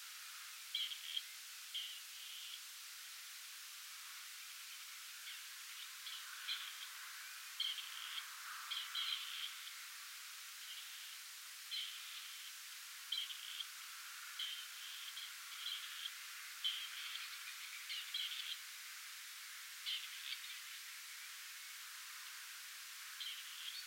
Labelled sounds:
Grey Partridge (Perdix perdix)